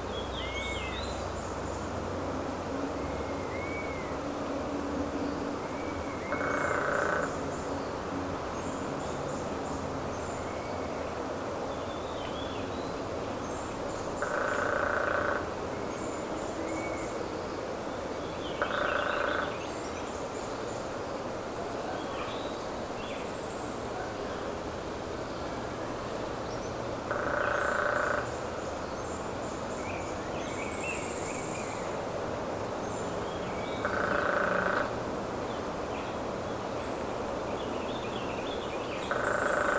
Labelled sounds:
Bronze-winged Woodpecker (Colaptes aeruginosus)
- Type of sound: call